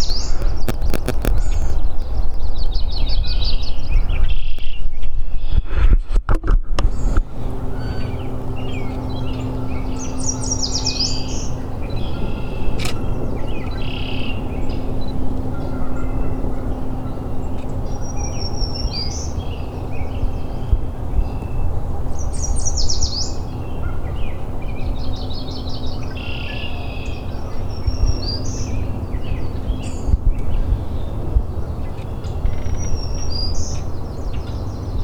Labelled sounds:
Black-throated Green Warbler (Setophaga virens)